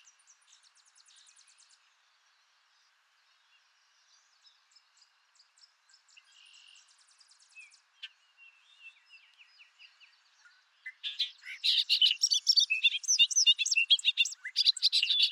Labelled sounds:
Bobolink (Dolichonyx oryzivorus)
- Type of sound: song